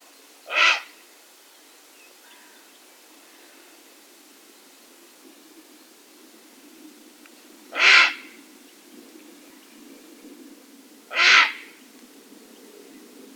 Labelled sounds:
Grey Heron (Ardea cinerea)
- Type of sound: call
- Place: Lago di Perotto, Magliano in Toscana, Grosseto, Italy
- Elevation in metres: 80
- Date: 2003-03-30 19:30
- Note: bird perched on the banks of a lake